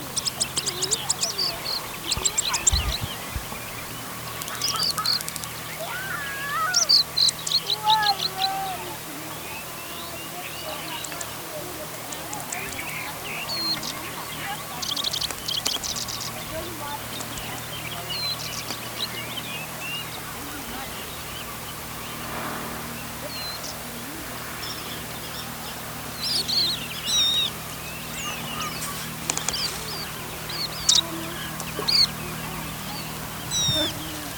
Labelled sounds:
Black-backed Cisticola (Cisticola eximius)
- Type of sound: call, song
- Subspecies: occidens
- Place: Retenue de Nangbeto, Plateaux, Togo
- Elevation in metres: 120
- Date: 2014-03-17 13:50
- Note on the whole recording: On exposed shores of receding reservoir, grown back to short sprouts and recently sown with legume crops. Photos posted to Flickr and eBird record. Recorded with Sennheiser ME-67 and Olympus LS-11. Handling noise deleted between song phrases. I think the last few very high tinkling notes are also made by this bird, as there were no other birds in the immediate area